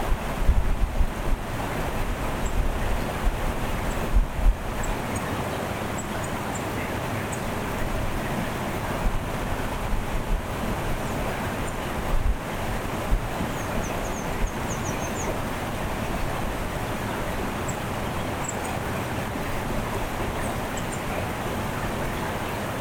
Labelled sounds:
Spangle-cheeked Tanager (Tangara dowii)
- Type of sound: call